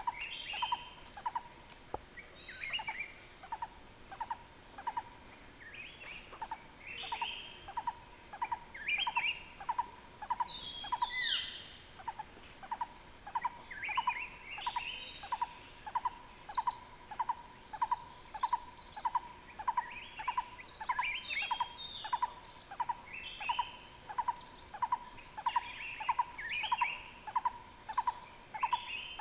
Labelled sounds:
Green-eared Barbet (Psilopogon faiostrictus)
- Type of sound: song